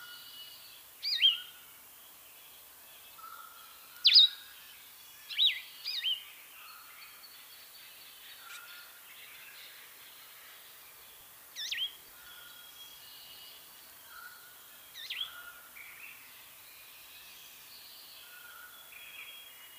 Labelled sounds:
Cassin's Vireo (Vireo cassinii)
- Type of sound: song